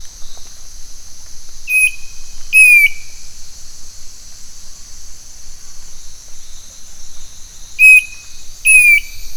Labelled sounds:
Chestnut-backed Antbird (Poliocrania exsul)
- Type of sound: song
- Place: Pipeline Road, Soberania National Park, Panama
- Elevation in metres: 70
- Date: 2018-07-03 09:51
- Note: The antbird was only 1 m from me, sang twice, then flew away